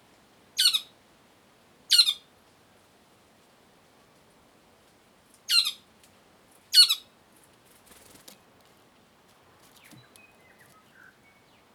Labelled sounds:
North Island Saddleback (Philesturnus rufusater)
- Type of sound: call